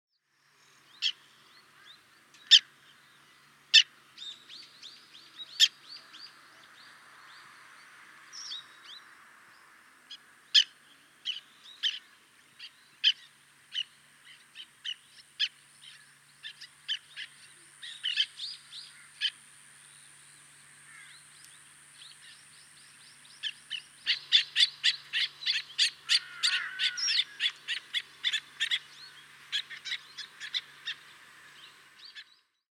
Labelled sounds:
Black-naped Tern (Sterna sumatrana)
- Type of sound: call
- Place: Ishigaki-jima, south-west coast, Japan
- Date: 2015-05-26 9:30